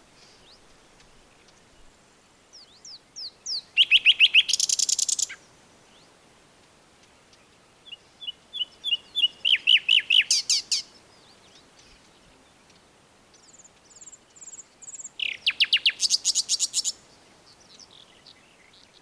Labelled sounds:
Common Nightingale (Luscinia megarhynchos)
- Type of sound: song